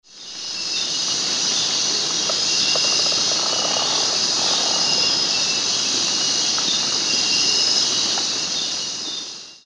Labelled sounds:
Blue-throated Piping Guan (Pipile cumanensis)
- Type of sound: wing whir
- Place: Pastaza: Kapawi area, left bank Río Pastaza, Ecuador
- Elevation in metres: 200
- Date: 1996-10-25 5:35